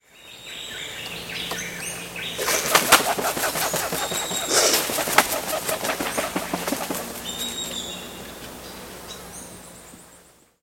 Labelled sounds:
Black Vulture (Coragyps atratus)
- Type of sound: Grunts, wing noise
- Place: Matoury, La Levée, French Guiana
- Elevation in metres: 10
- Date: 2019-08-28 11:00
- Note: 4 birds at a trash thrown on the ground. Come perching 5m above me, very excited and alarmed